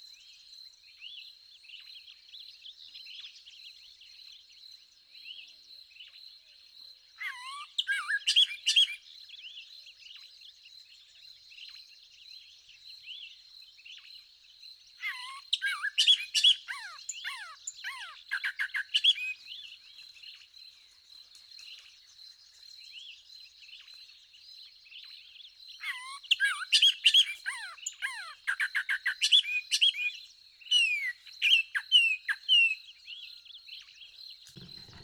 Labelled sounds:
Blue Mockingbird (Melanotis caerulescens)